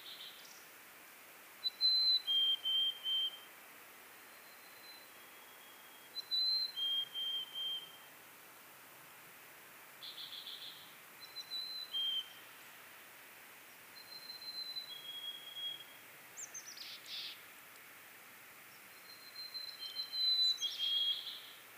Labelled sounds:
Mountain Chickadee (Poecile gambeli)